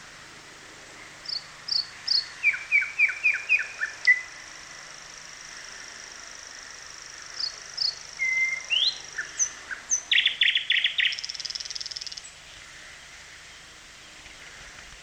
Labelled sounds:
Thrush Nightingale (Luscinia luscinia)
- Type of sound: song
- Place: BrommaKularna, Stockholm, Stockholm Municipality, Stockholms län, Sweden
- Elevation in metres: 20
- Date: 2016-06-09 21:30